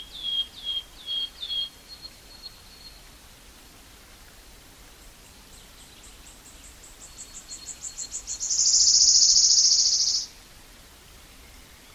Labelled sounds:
Wood Warbler (Phylloscopus sibilatrix)